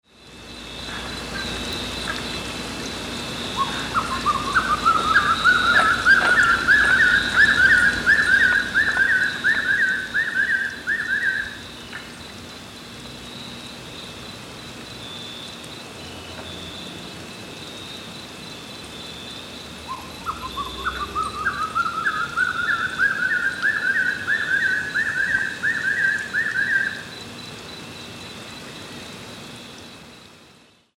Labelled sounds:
Lyre-tailed Nightjar (Uropsalis lyra)
- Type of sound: song
- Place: Napo: km 11.6 Narupa-Loreto road, Ecuador
- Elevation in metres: 1350
- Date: 1996-08-25 23:30